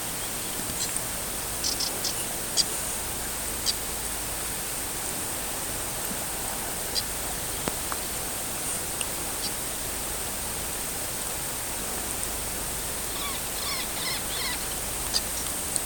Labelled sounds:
Marmora's Warbler (Curruca sarda)
- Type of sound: call
- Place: Carloforte, Province of South Sardinia, Sardinia, Italy
- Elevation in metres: 10
- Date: 2023-10-10 11:08